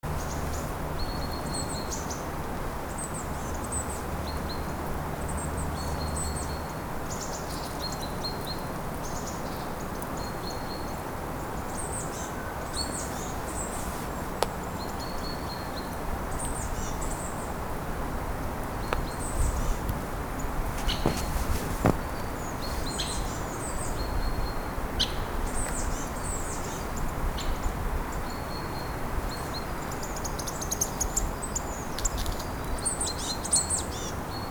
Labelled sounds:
Eurasian Blue Tit (Cyanistes caeruleus)
- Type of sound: call
- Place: Cheboksary, gorod Cheboksary, Chuvashskaya Respublika, Russian Federation
- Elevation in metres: 70
- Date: 2014-02-19 12:30